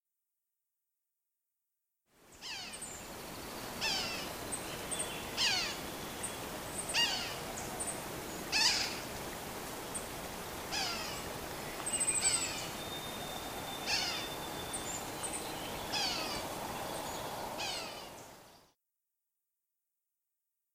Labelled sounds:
Red-breasted Sapsucker (Sphyrapicus ruber)
- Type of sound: call
- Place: Fraser-Fort George D (near Prince George), Fraser-Fort George, British Columbia, Canada
- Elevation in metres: 700
- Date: 2016-06-21 18:54
- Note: Calling from mixed forest adjacent to a farm field